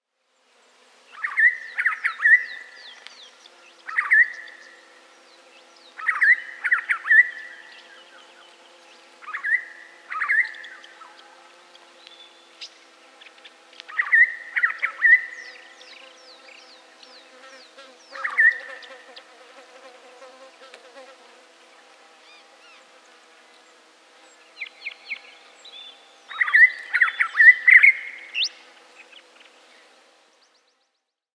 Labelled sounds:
Striped Honeyeater (Plectorhyncha lanceolata)
- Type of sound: song
- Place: Gluepot, South Australia, Australia
- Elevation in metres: 70
- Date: 2016-09-01 08:30